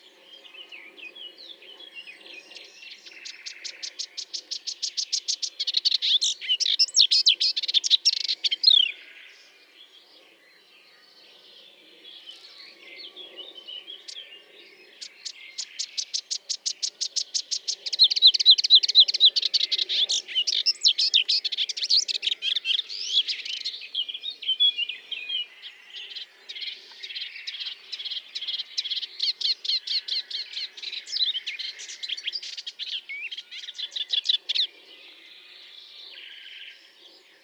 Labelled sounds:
Melodious Warbler (Hippolais polyglotta)
- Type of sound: song
- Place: Forêt Domaniale des Trois Pignons (near Arbonne-la-Forêt), Seine-et-Marne, Île-de-France, France
- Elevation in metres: 70
- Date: 2019-05-19 07:00